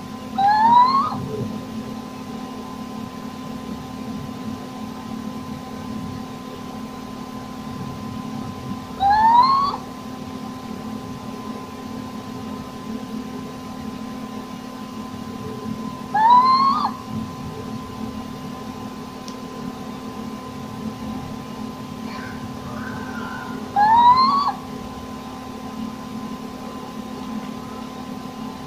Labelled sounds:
Little Owl (Athene noctua)
- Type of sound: song